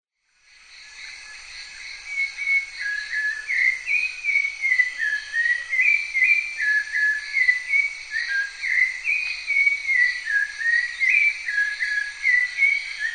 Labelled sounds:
Cocoa Thrush (Turdus fumigatus)
- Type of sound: song
- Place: Carajás, Salobo area, Pará, Brazil
- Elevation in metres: 550
- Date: 2005-01-19 15:30
- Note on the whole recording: ID certainty 90%, bird not seen